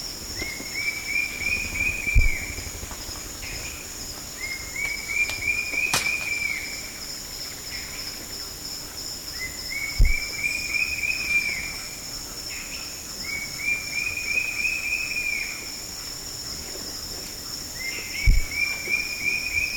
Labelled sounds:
Citron-bellied Attila (Attila citriniventris)